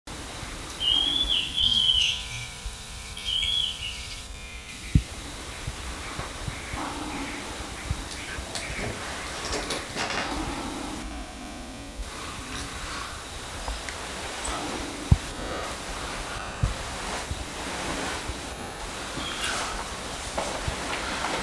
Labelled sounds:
Montane Nightjar (Caprimulgus poliocephalus)
- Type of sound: song
- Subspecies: guttifer
- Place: Udekwa Ranger post, Udzungwa mts, Tanzania
- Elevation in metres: 1449
- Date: 2018-10-31 02:11
- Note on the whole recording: Recording from indoor - was has a sleep when suddenly heard the nightjar, also a person was moving around in the dark. Sounds as there is jet another nightjar species - faint and in the distance. Volume increased as well as noise reduction applied using Audacity. And spot healing using Audition